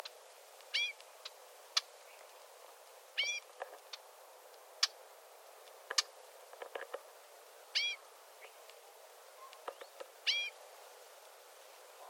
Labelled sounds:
Eastern Orphean Warbler (Curruca crassirostris)
- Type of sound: call
- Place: Nakhatrana Nana, Kutch, Gujarat, India
- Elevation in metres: 170
- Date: 2019-01-06 08:00